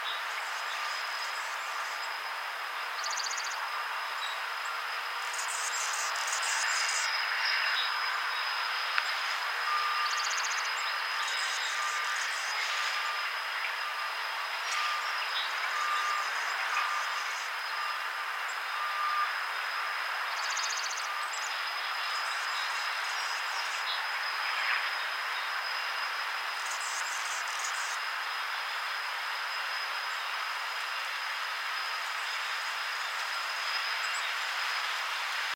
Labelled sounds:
Anna's Hummingbird (Calypte anna)